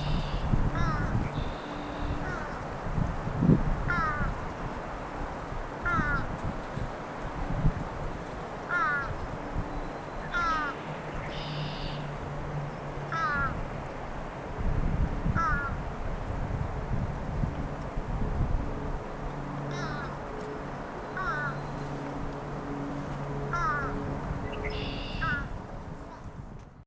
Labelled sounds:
Fish Crow (Corvus ossifragus)
- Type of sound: call